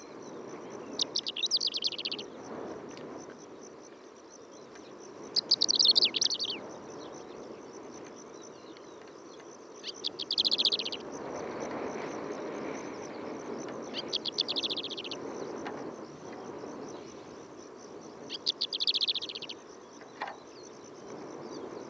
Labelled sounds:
Greater Short-toed Lark (Calandrella brachydactyla)
- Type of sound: song
- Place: Göksu deltası, Silifke, Mersin, Turkey
- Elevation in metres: 0
- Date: 2023-05-05 16:30